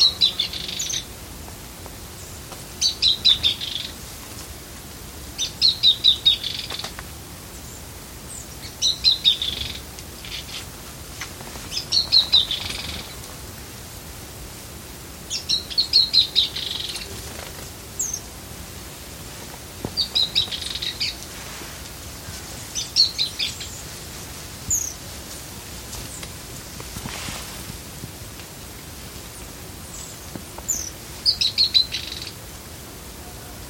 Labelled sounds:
Russet-mantled Softtail (Thripophaga berlepschi)
- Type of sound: song